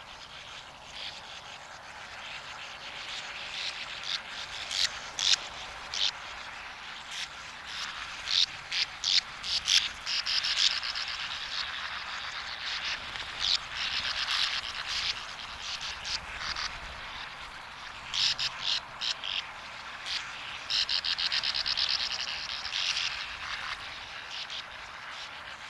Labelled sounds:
Sand Martin (Riparia riparia)